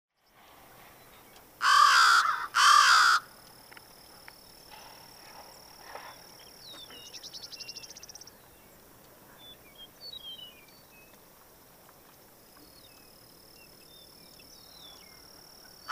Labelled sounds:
American Crow (Corvus brachyrhynchos)
- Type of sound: call
- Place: River Lakes Conservation Area near Viera, Brevard Co, Florida, United States
- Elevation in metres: 0
- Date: 2018-11-22 07:05